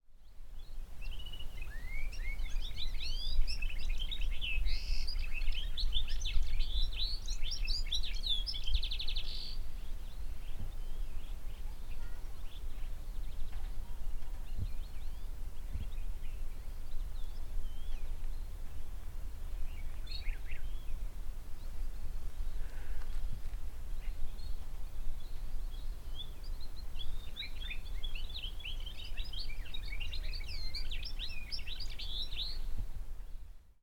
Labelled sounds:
Yemen Linnet (Linaria yemenensis)
- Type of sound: song
- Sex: male
- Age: adult
- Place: Tanomah, Tanomah, Aseer Province, Saudi Arabia
- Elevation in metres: 2300
- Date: 2022-03-30 18:00
- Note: Song from male in treetop, given at dusk